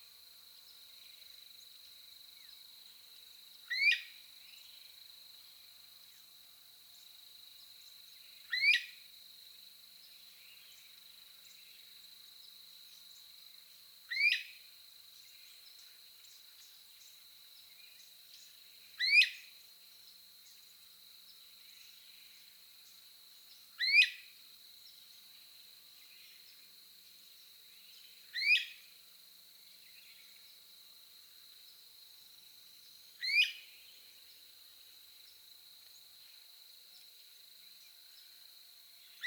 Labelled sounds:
Great Crested Flycatcher (Myiarchus crinitus)
- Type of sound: call